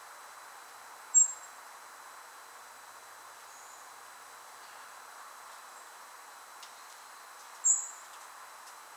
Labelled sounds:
European Robin (Erithacus rubecula)
- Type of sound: nocturnal flight call
- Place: Hov, Uppsala, Uppsala län, Sweden
- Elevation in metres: 30
- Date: 2021-09-22 05:55